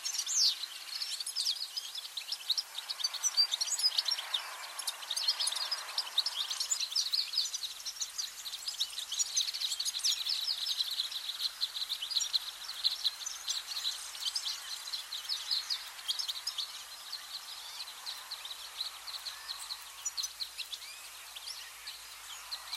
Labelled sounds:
European Goldfinch (Carduelis carduelis)